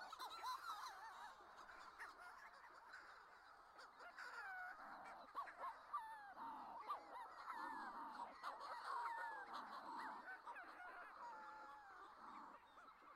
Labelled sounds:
Manx Shearwater (Puffinus puffinus)
- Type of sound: call